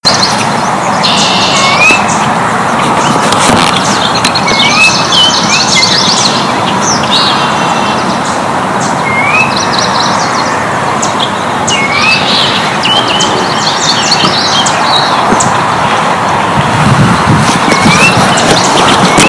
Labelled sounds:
Sora (Porzana carolina)
- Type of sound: call
- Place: Northborough, Worcester County, Massachusetts, United States
- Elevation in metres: 80
- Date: 2016-05-06 10:00